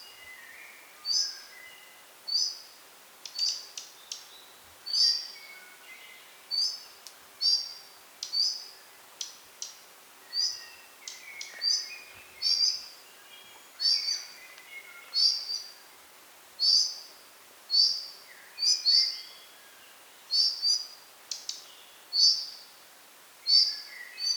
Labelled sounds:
Semicollared Flycatcher (Ficedula semitorquata)